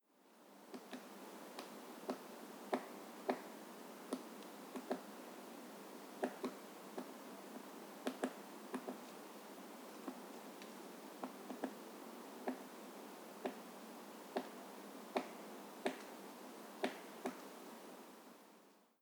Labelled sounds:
Great Spotted Woodpecker (Dendrocopos major)
- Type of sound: pecking
- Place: Tychy Mąkołowiec Kolibrów (near Tychy), Tychy, śląskie, Poland
- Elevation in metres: 260
- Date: 2019-10-19 16:15